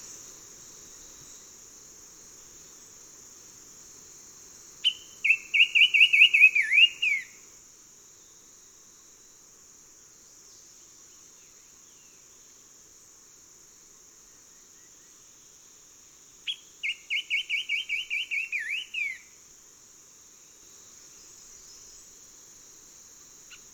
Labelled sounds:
Rufous-backed Sibia (Leioptila annectens)